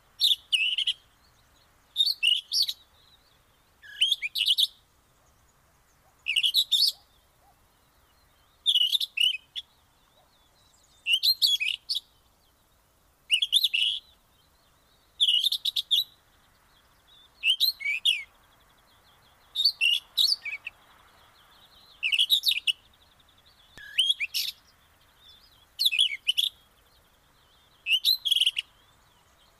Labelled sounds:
Rufous-tailed Scrub Robin (Cercotrichas galactotes)
- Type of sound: song